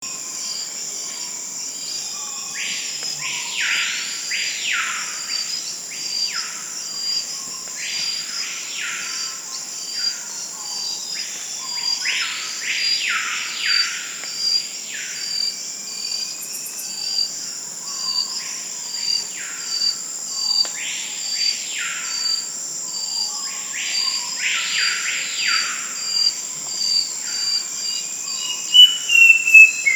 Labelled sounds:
Southern Nightingale-Wren (Microcerculus marginatus)
- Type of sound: song
- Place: Cujubim, Rondônia, Brazil
- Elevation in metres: 110
- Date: 2014-11-12 06:30
- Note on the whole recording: FCF1190 - Fonoteca Casa da Floresta